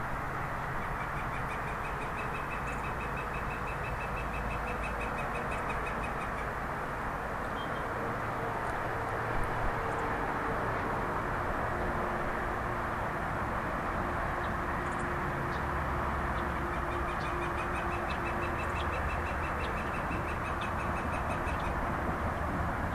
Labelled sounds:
Northern Flicker (Colaptes auratus)
- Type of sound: song
- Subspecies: auratus
- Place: Yard, Croton, New York, United States
- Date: 2012-04-09 09:40